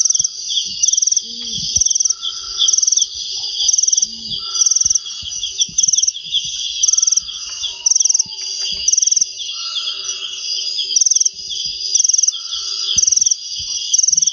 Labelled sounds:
Rufous Fishing Owl (Scotopelia ussheri)
- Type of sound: call